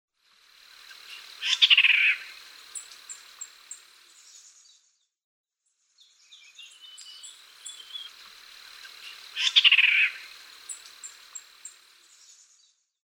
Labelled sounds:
Squirrel Cuckoo (Piaya cayana)
- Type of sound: call
- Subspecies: mesura
- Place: Napo: 'Cabañas San Isidro', 1-2 km SW Cosanga, Ecuador
- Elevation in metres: 2000